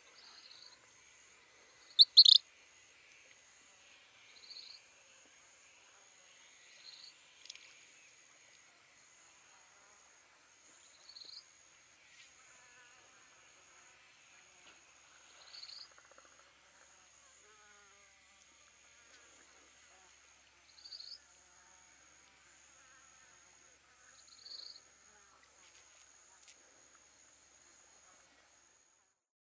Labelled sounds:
Grey Kingbird (Tyrannus dominicensis)